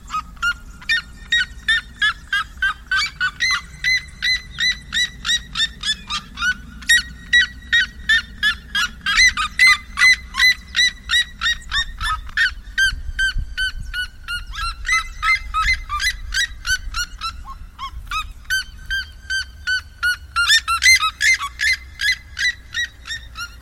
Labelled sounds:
Red-legged Seriema (Cariama cristata)
- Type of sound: duet, song
- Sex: female, male
- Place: Esmeraldas, Minas Gerais, Brazil
- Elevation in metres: 800
- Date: 2017-03-18 11:14